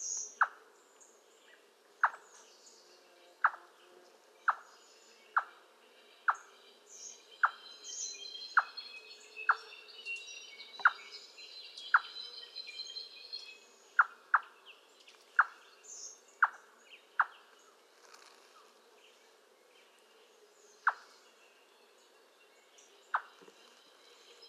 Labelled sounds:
Mountain Trogon (Trogon mexicanus)
- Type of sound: call